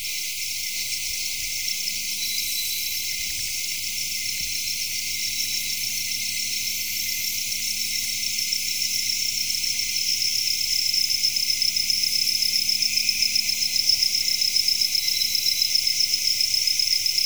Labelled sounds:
Pacific Ducetia (Ducetia japonica)
- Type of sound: calling song
- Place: Selangor, Ulu Gombak Field Study Centre, 20 km NW Kuala Lumpur, Malaysia
- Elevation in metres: 260
- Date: 1989-02-13